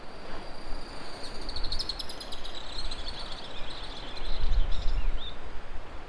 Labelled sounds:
Alpine Swift (Tachymarptis melba)
- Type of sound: call
- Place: Baix Empordà (near Begur), Girona, Catalunya, Spain
- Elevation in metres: 90
- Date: 2020-07-05 11:30